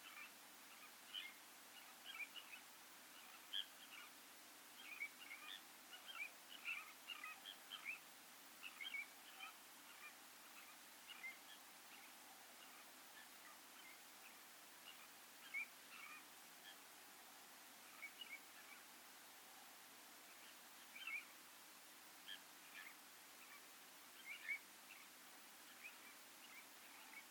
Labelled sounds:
Sandwich Tern (Thalasseus sandvicensis)
- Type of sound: nocturnal flight call